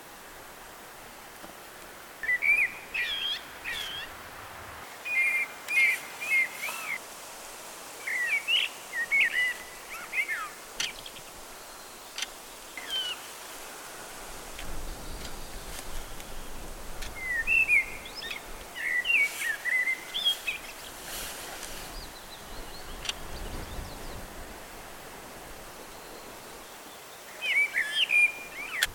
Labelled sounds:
Common Blackbird (Turdus merula)
- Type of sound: song
- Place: Tiveden National Park - Laxå Municipality, Örebro län, Sweden
- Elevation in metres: 190
- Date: 2019-05-01 14:30
- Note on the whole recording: Recorded with my ZOOM H5 Handy Recorder. High Pass Filter applied in Audacity. Shutter clicks and passing cars cut away from the recording. The bird sat next to the road when I was driving along the gravel road in Tiveden National Park